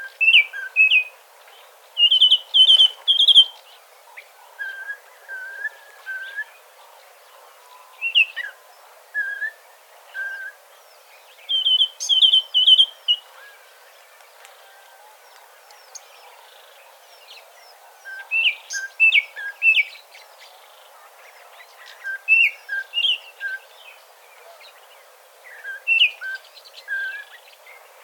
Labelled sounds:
Spotted Palm Thrush (Cichladusa guttata)
- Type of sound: song